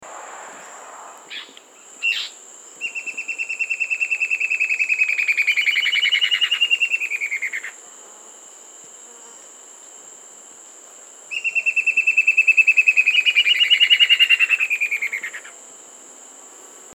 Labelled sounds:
White-browed Antbird (Myrmoborus leucophrys)
- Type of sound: call, song
- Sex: female, male
- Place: Tarapoto, San Martin, Peru
- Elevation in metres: 220
- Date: 2013-09-22 16:22
- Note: Birds only seen vaguely (koenigorum?). Starts with two call, followed by duets. High-pass 300 Hz, volume up